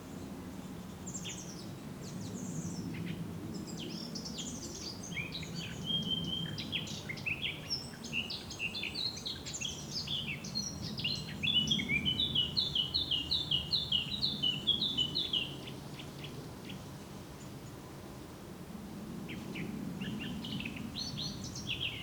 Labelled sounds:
Eurasian Blackcap (Sylvia atricapilla)
- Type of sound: song